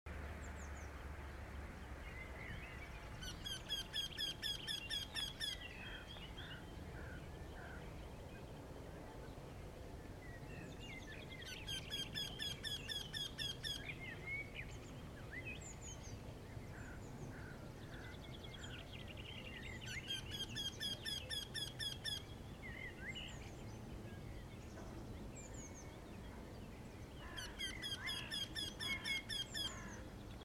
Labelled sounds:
Eurasian Wryneck (Jynx torquilla)
- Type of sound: song
- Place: Bohlingen (near Singen), Freiburg, Baden-Württemberg, Germany
- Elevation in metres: 420
- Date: 2022-05-20 08:00